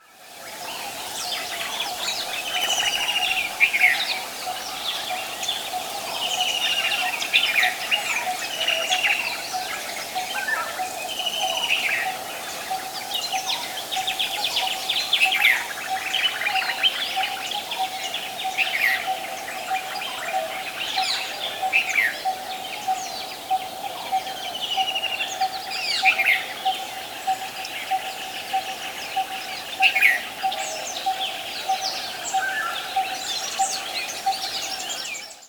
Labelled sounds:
Coppersmith Barbet (Psilopogon haemacephalus)
- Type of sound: song
- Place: Yala National Park, Buttuwa, Southern Province., Sri Lanka
- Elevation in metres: 10
- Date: 2014-05-29 08:30